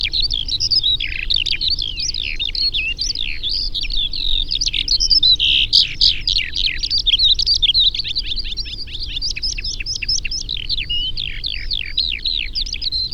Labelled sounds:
Eurasian Skylark (Alauda arvensis)
- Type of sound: song
- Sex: male
- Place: Ryedale District (near Helperthorpe), North Yorkshire, England, United Kingdom
- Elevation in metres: 80
- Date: 2009-06-25 21:24